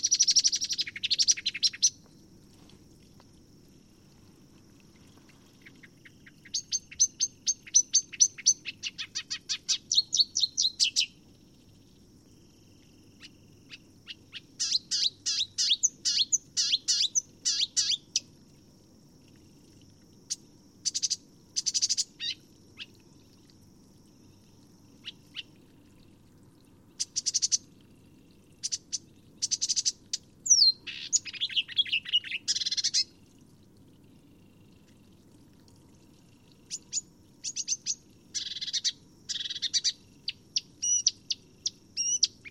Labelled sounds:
Marsh Warbler (Acrocephalus palustris)
- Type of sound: song
- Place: Mellerud Municipality, Västra Götalands län, Sweden
- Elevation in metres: 50
- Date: 2019-07-02 22:30